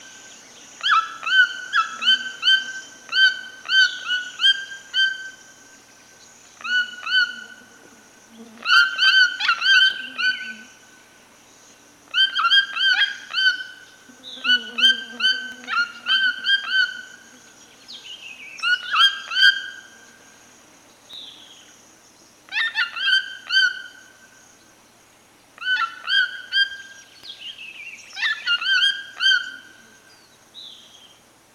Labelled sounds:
White-throated Toucan (Ramphastos tucanus)
- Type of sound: song
- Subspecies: tucanus
- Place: Gran Sabana southern side, Bolivar 800 -, Venezuela
- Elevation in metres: 1000
- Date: 2002-07-30 09:00